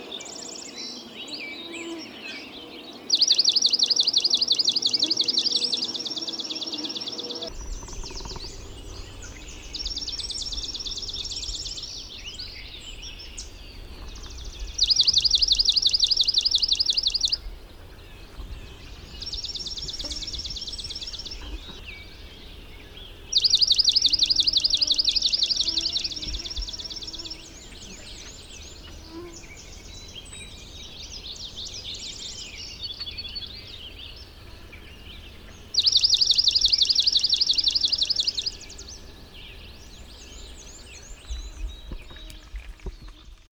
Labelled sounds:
Swamp Sparrow (Melospiza georgiana)
- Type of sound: song